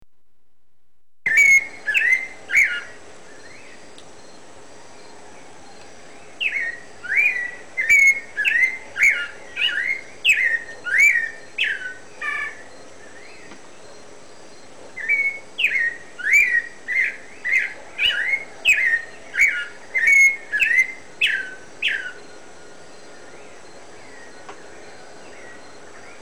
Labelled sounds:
Spectacled Thrush (Turdus nudigenis)
- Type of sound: song
- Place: Parque Nacional San Esteban. San Esteban; Puerto Cabello, Edo. Carabobo, Venezuela
- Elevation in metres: 40
- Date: 2007-04-12 06:00